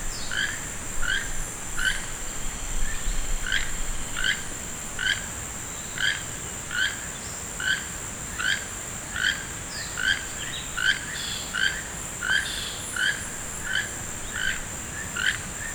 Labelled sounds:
Keel-billed Toucan (Ramphastos sulfuratus)
- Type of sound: song